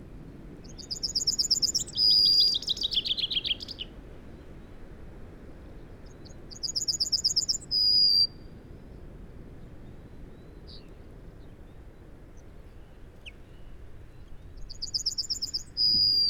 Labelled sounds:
Yellowhammer (Emberiza citrinella)
- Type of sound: song